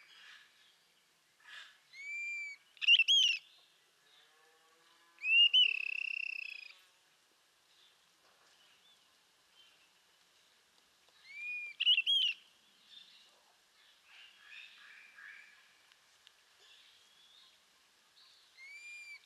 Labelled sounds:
Dusky-capped Flycatcher (Myiarchus tuberculifer)